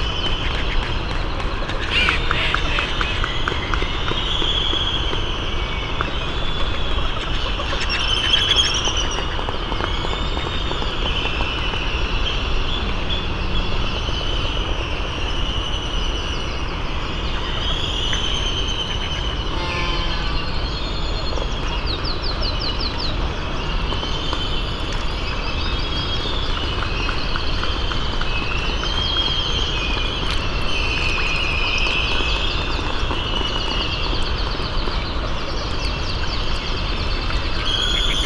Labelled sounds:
Laysan Duck (Anas laysanensis)
- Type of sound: call